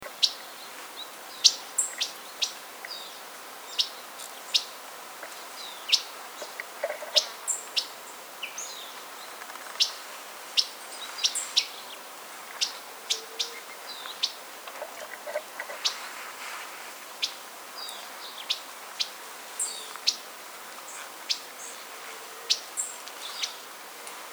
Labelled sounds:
Red-breasted Chat (Granatellus venustus)
- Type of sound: call
- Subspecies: venustus
- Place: Cañon del Sumidero, Chiapas, Mexico
- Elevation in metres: 1200
- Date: 2015-03-21 16:27
- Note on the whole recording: Probably the same bird as XC260246, XC260247